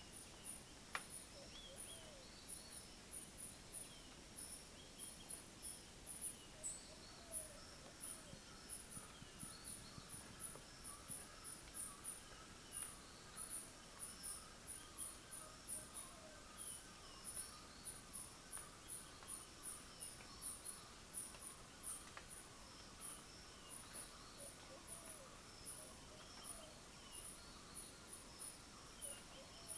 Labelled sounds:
Dusky Bush Tanager (Chlorospingus semifuscus)
- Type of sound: call